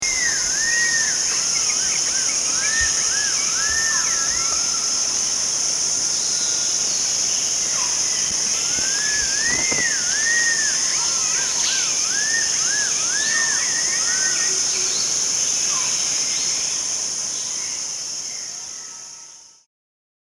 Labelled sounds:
Little Green Pigeon (Treron olax)
- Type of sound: song
- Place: Malua Forest Reserve, Sabah, Borneo, Malaysia
- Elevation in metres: 240